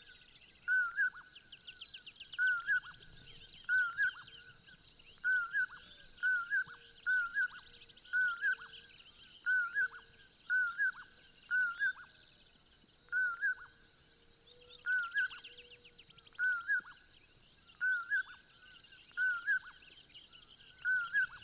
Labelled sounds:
Common Poorwill (Phalaenoptilus nuttallii)